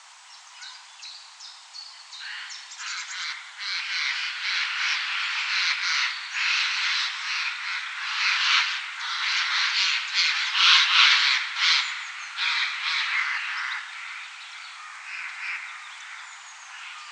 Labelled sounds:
Eurasian Jay (Garrulus glandarius)
- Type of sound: call
- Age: adult
- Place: Béruges, Vienne, Nouvelle-Aquitaine, France
- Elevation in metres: 140
- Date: 2020-03-15 09:50